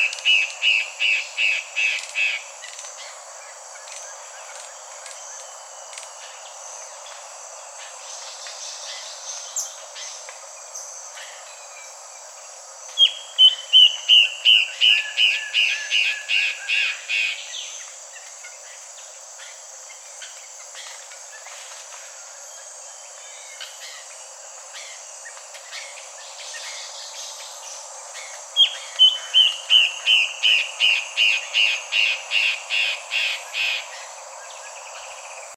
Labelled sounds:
Yellow-browed Antbird (Hypocnemis hypoxantha)
- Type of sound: song